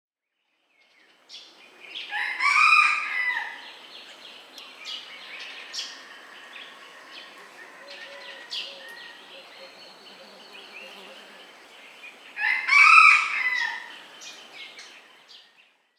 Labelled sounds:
Red Junglefowl (Gallus gallus)
- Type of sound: song
- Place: Bardia National Park, Bheri, Mid-Western Region, Nepal
- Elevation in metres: 180
- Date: 2012-12-10 16:30